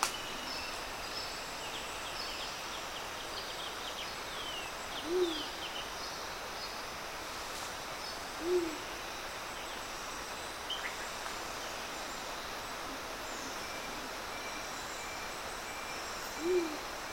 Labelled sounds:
Yellow-breasted Fruit Dove (Ptilinopus occipitalis)
- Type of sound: song